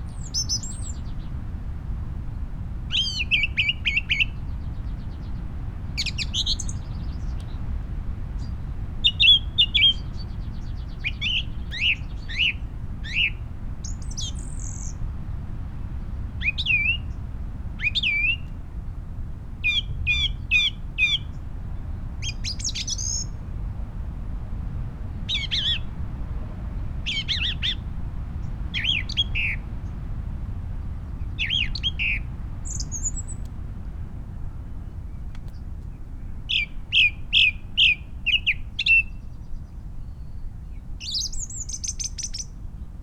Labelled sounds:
Song Thrush (Turdus philomelos)
- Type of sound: song